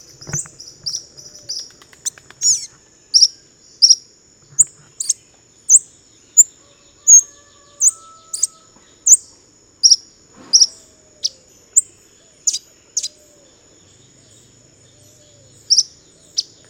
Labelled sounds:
Scaly-breasted Hummingbird (Phaeochroa cuvierii)
- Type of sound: song